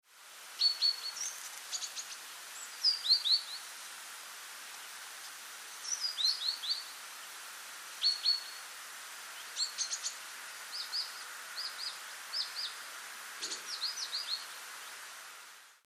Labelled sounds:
Great Tit (Parus major)
- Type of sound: call, flight call
- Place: Eriskircher Ried Friedrichshafen, Germany
- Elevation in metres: 400
- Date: 2012-11-18 15:30
- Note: migration call of a northern bird, invasion 2012